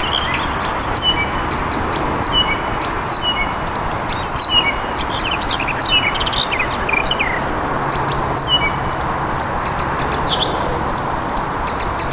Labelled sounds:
Blyth's Reed Warbler (Acrocephalus dumetorum)
- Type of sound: song